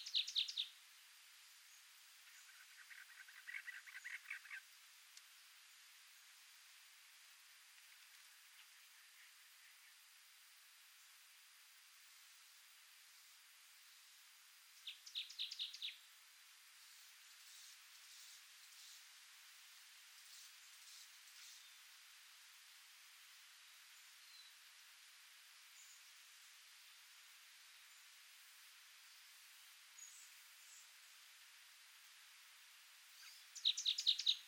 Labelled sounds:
Canyon Towhee (Melozone fusca)
- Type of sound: song